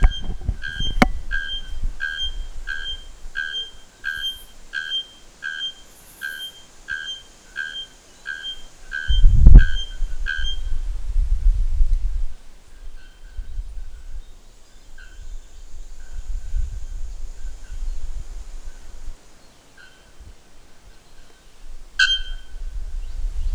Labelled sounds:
Bare-throated Bellbird (Procnias nudicollis)
- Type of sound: call, song
- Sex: male
- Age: adult
- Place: Quatro Barras, Paraná, Brazil
- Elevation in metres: 1100
- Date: 2024-01-21 15:28